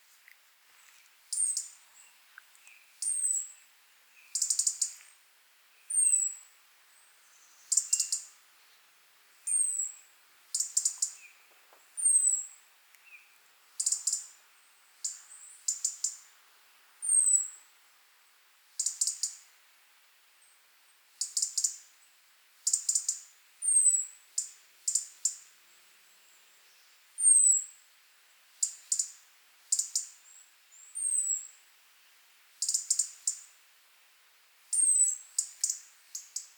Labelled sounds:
European Robin (Erithacus rubecula)